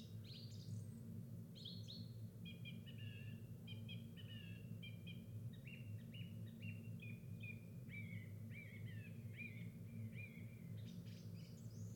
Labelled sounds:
Song Thrush (Turdus philomelos)